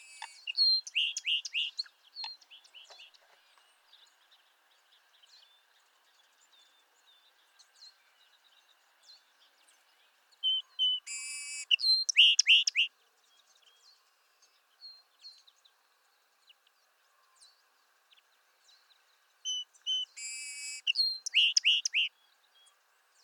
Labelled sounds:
Song Sparrow (Melospiza melodia)
- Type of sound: song
- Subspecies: mexicana
- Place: Sierra Morelos, Toluca, Estado de México, Mexico
- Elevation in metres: 2700
- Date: 2022-10-06 09:51